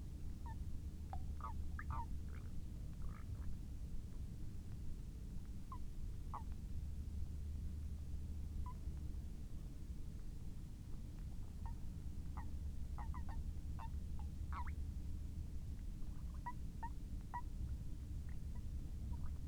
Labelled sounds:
Common Toad (Bufo bufo)
- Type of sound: advertisement call